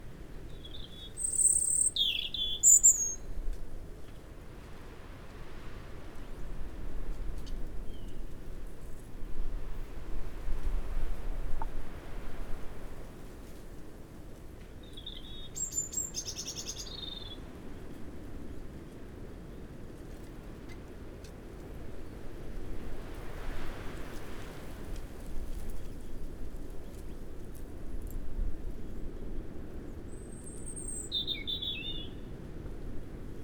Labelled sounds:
European Robin (Erithacus rubecula)
- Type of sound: song
- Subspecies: melophilus
- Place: Ryedale District (near Helperthorpe), North Yorkshire, England, United Kingdom
- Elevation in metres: 80
- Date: 2019-01-27 07:30
- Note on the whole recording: Robin song ... not filtered ... parabolic ... background noise ... not quite focused